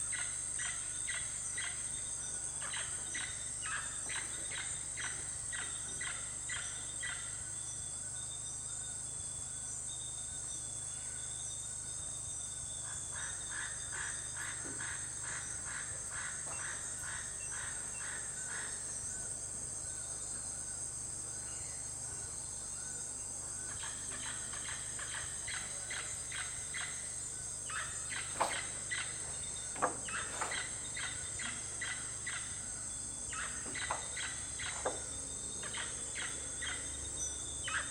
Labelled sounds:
Northern Mealy Amazon (Amazona guatemalae)
- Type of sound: call